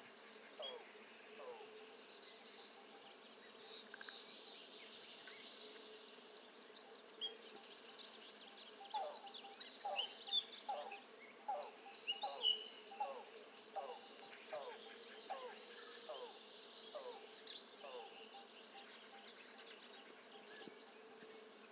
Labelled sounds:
Yellow-billed Cuckoo (Coccyzus americanus)
- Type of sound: song